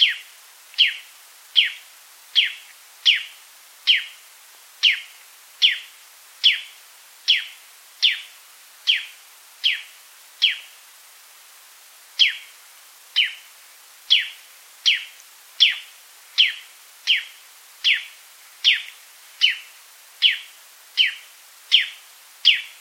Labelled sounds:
Black-backed Puffback (Dryoscopus cubla)
- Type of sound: call